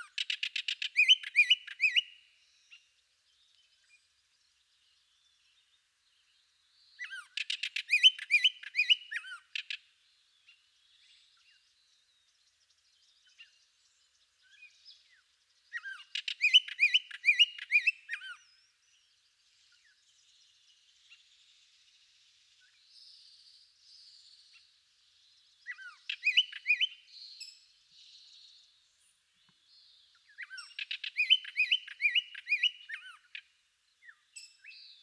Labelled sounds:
Blue Mockingbird (Melanotis caerulescens)
- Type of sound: song